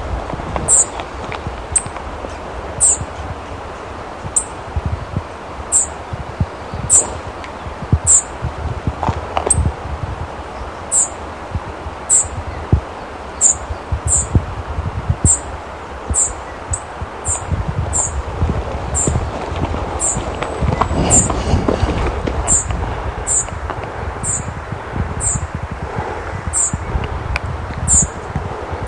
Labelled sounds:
Parodi's Hemispingus (Kleinothraupis parodii)
- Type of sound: call